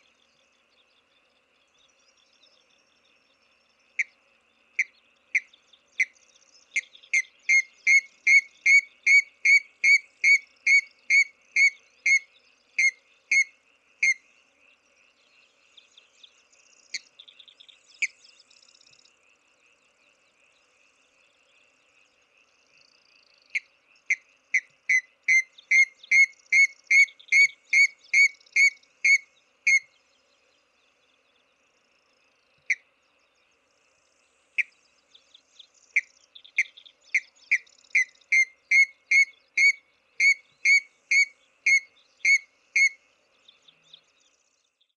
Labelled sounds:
Brown-cheeked Rail (Rallus indicus)
- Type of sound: song